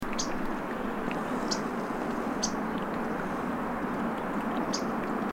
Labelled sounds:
Audubon's Warbler (Setophaga auduboni)
- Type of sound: call
- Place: Swan Lake, Victoria, Vancouver Island, BC, Canada
- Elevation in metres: 30
- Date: 2013-01-04 13:55